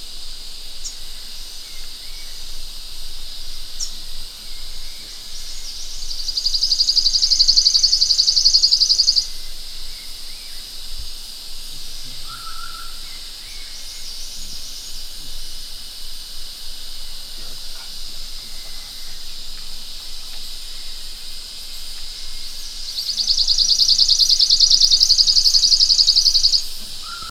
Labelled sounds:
Emei Leaf Warbler (Phylloscopus emeiensis)
- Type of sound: song